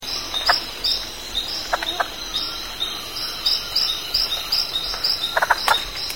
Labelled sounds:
Musician Wren (Cyphorhinus arada)
- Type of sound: alarm call
- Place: Sajta, Cochabamba, Bolivia
- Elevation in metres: 250
- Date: 1994-11-30 7:15
- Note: Bird was very close